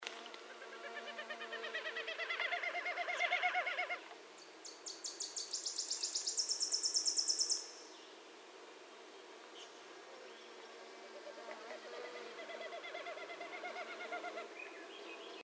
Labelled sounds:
Wilson's Snipe (Gallinago delicata)
- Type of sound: winnowing
- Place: Beaver Lake Recreation Site, Liard Highway Km 10, British Columbia, Canada
- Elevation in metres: 550
- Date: 2014-06-15 06:09